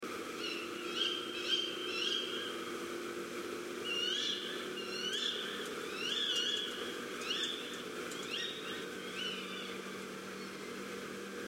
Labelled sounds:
Tawny Owl (Strix aluco)
- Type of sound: alarm call
- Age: adult
- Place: Montpellier, Hérault, Languedoc-Roussillon, France
- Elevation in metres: 50
- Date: 2020-03-29 04:43